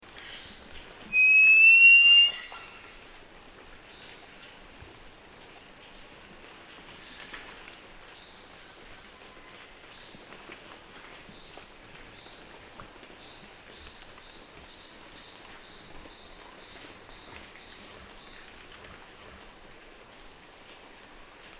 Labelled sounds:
Crested Eagle (Morphnus guianensis)
- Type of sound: call
- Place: Rancho Frio, Parque Nacional Darien, Darien, Panama
- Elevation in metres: 80
- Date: 2013-03-19 09:00
- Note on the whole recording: Natural vocalization; calls from a female bird sitting above her nest in a large, emergent tree in lowland primary forest